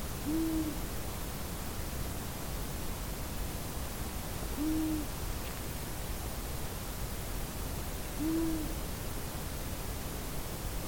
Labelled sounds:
Long-eared Owl (Asio otus)
- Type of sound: song